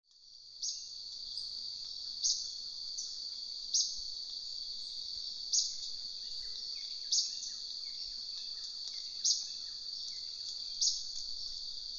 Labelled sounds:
Yellow-bellied Flycatcher (Empidonax flaviventris)
- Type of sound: call
- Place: San Luis Aguacayo, Cuscatlan, El Salvador
- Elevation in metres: 440
- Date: 2013-02-21
- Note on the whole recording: Amplified recording. Recorded at San Luis Aguacayo